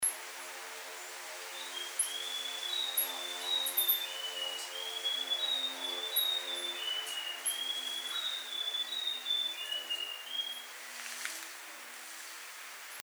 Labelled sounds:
Grey Gerygone (Gerygone igata)
- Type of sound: song
- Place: Ulva Island, New Zealand
- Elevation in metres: 50
- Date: 2014-11-23 15:30